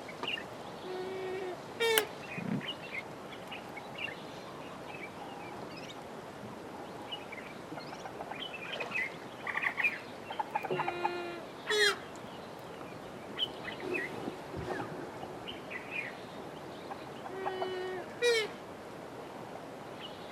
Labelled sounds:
African Swamphen (Porphyrio madagascariensis)
- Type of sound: call